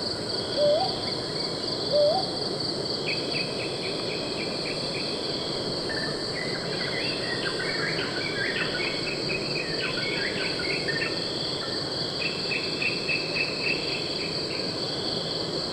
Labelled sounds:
Brown Hawk-Owl (Ninox scutulata)
- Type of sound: song